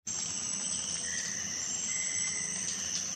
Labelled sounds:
Small-billed Tinamou (Crypturellus parvirostris)
- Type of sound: call
- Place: Cadoz, Coqueiro Seco, Alagoas, Brazil
- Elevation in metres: 40
- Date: 2021-05-04 06:30